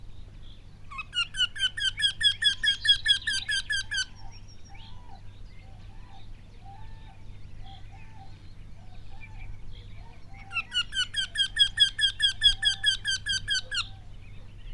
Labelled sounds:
Eurasian Wryneck (Jynx torquilla)
- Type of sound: song
- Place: Brandenburg (near Schwedt/Oder), Gryfino County, Brandenburg, Germany
- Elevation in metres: 0
- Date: 2017-04-01 06:05